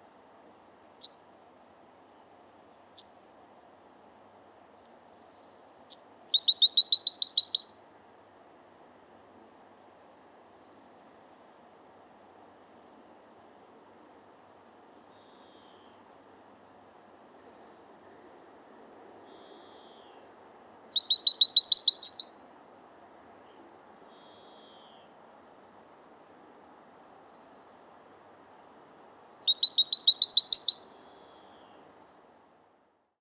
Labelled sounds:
Yellowhammer (Emberiza citrinella)